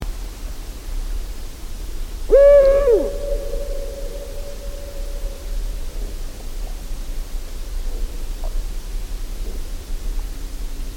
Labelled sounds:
Eurasian Eagle-Owl (Bubo bubo)